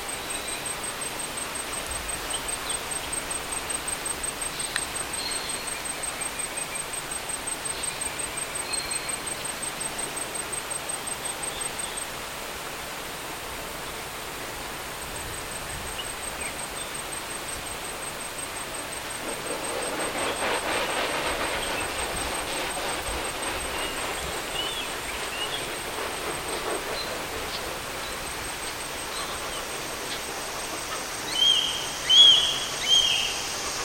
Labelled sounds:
Variable Goshawk (Accipiter hiogaster)
- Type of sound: call